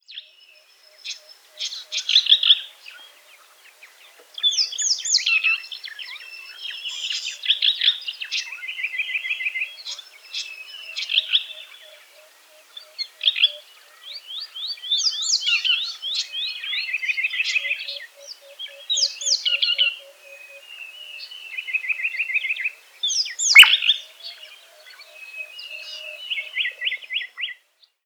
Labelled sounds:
Rattling Cisticola (Cisticola chiniana)
- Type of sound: call
- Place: JB Marks Local Municipality, Southern DC, North West, South Africa
- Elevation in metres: 1500
- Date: 2019-10-25 07:00
- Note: Slightly different call from Rattling Cisticola. From thorn trees.. Wind noise reduced